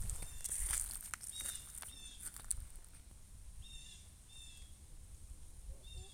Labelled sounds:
Blue Jay (Cyanocitta cristata)
- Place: Refuge faunique Marguerite-d'Youville, Châteauguay, Roussillon, Québec, Canada
- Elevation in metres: 20
- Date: 2022-09-29 12:30
- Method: in the hand